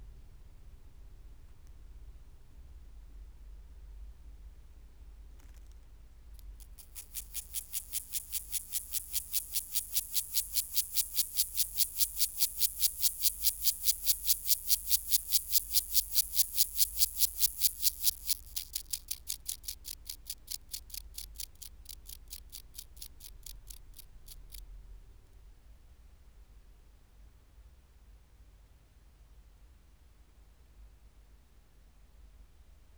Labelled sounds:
Gomphocerus sibiricus
- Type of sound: calling song